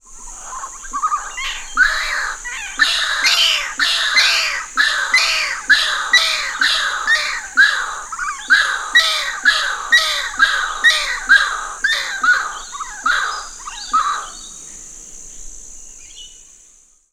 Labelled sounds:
Pale-vented Bush-hen (Amaurornis moluccana)
- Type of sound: song
- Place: Biboohra, Mareeba Shire, Queensland, Australia
- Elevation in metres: 380
- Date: 2013-01-13 07:00